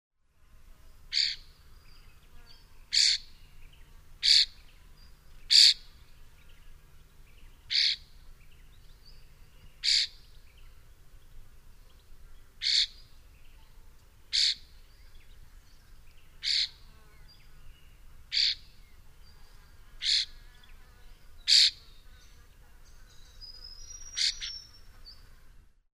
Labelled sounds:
Common Starling (Sturnus vulgaris)
- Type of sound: call
- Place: Missionary Road, North Bruny, Tasmania, Australia
- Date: 2023-10-30 12:00